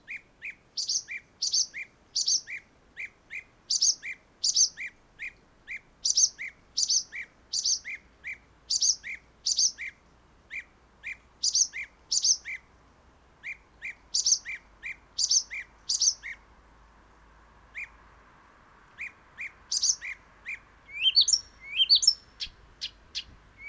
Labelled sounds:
Blyth's Reed Warbler (Acrocephalus dumetorum)
- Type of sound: song
- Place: Riser bro, Hobøl kommune, Østfold, Norway
- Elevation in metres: 50
- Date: 2017-06-18 00:58